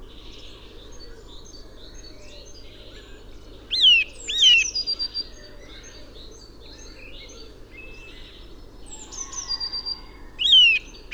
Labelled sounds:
Eurasian Nuthatch (Sitta europaea)
- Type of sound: song